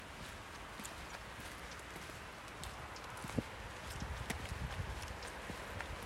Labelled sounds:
Dusky Warbler (Phylloscopus fuscatus)
- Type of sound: call
- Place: Malmö, Malmö Municipality, Skåne County, Sweden
- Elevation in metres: 0
- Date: 2021-10-02 12:30
- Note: The poor recording made by an iPhone 11 was treated in Audacity, and bass was reduced with -20dB using the bass/treble filter to remove wind noise. The bird was active and moved rapidly through a row of trees. I had to walk while recording to keep up the same speed as the warbler